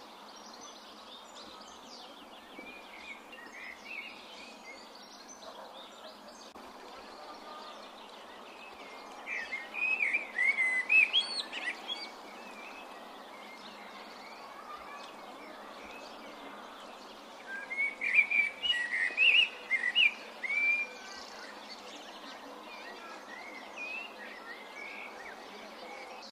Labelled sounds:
Common Blackbird (Turdus merula)
- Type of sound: song